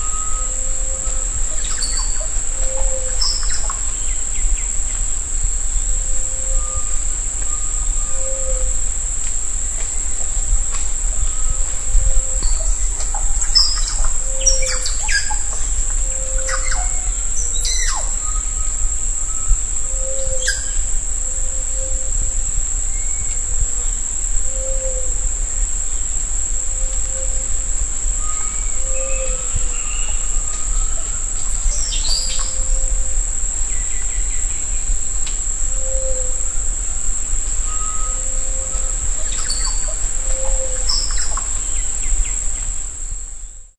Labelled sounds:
Band-tailed Oropendola (Cacicus latirostris)
- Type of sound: call?